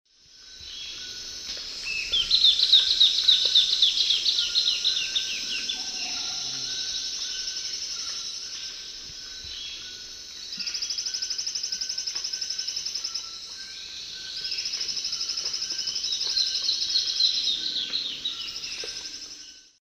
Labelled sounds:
Spot-backed Antbird (Hylophylax naevius)
- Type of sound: song
- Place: Orellana: 'Yuturi Lodge', s-bank Río Napo, Ecuador
- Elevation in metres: 220